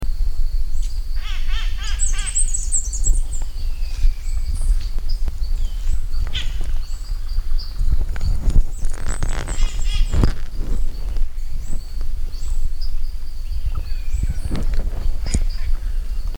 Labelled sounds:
Red-masked Parakeet (Psittacara erythrogenys)
- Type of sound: call
- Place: Ecuador Buenaventura Reserve, El Oro, Ecuador
- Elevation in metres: 1100
- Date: 2003-10-13 8:00